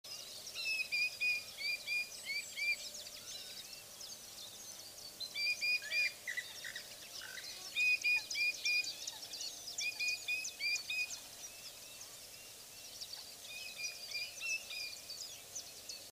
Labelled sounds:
Little Grebe (Tachybaptus ruficollis)
- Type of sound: call
- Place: brazo del este, sevilla, andalucía, Spain
- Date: 2016-01-22